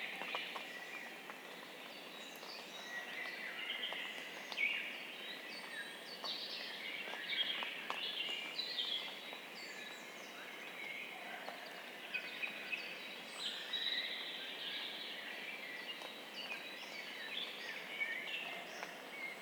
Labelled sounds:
Tawny Owl (Strix aluco)
- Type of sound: song